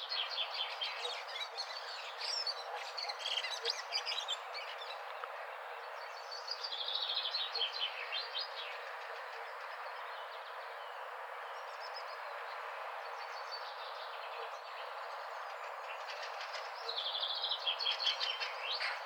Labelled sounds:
Common Chaffinch (Fringilla coelebs)
- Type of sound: song